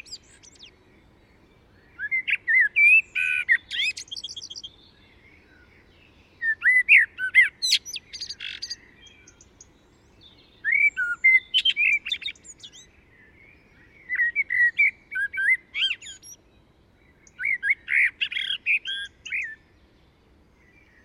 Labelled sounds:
Common Blackbird (Turdus merula)
- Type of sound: song